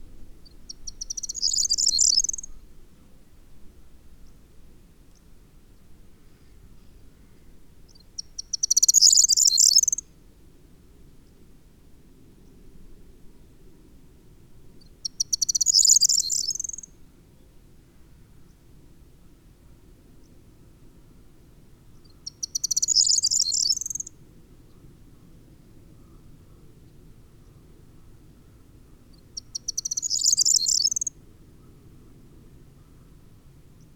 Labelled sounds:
Corn Bunting (Emberiza calandra)
- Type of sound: song
- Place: Ryedale District (near Helperthorpe), North Yorkshire, England, United Kingdom
- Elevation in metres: 80
- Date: 2014-07-23 06:53